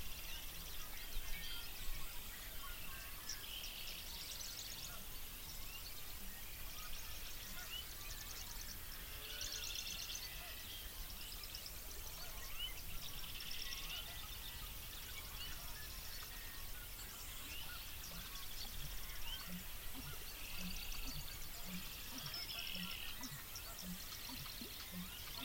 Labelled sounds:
American Bittern (Botaurus lentiginosus)
- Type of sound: pump-er-lunk